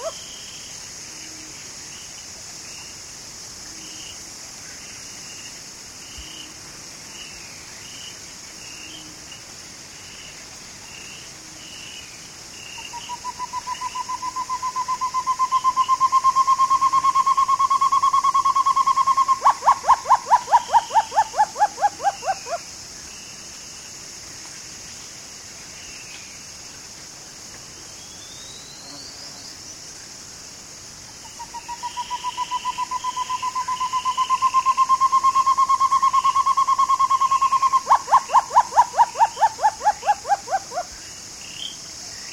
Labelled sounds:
Short-tailed Antthrush (Chamaeza campanisona)
- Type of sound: song